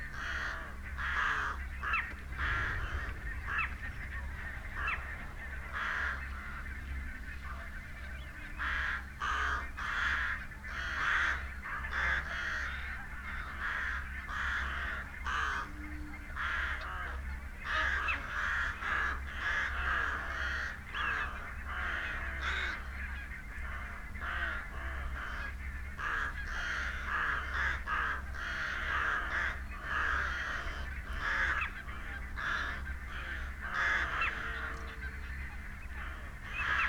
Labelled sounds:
Rook (Corvus frugilegus)